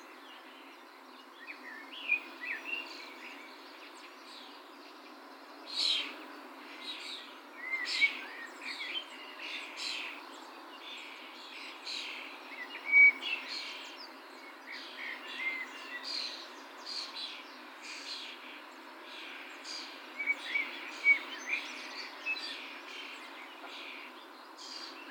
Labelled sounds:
Common Blackbird (Turdus merula)